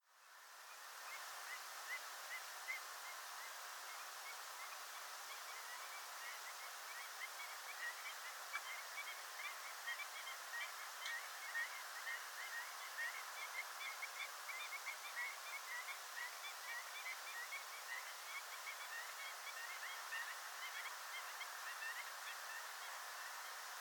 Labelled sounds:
Black-winged Stilt (Himantopus himantopus)
- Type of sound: flight call
- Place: Tarnos, Landes, Nouvelle-Aquitaine, France
- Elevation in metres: 40
- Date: 2022-05-31 02:00